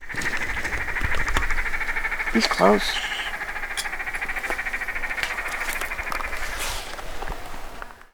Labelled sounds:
Great Lizard Cuckoo (Coccyzus merlini)
- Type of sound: call
- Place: North Eleuthera, Bahamas
- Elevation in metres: 0
- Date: 2009-04-05 12:00
- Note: First half is cut off. Someone talking. This is the long call given intermittently